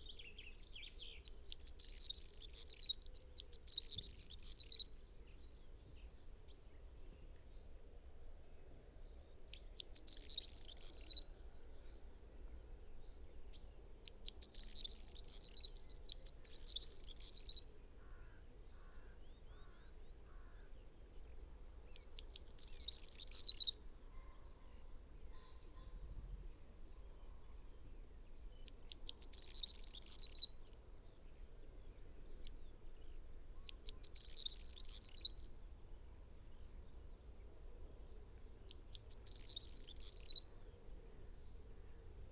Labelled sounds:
Corn Bunting (Emberiza calandra)
- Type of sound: song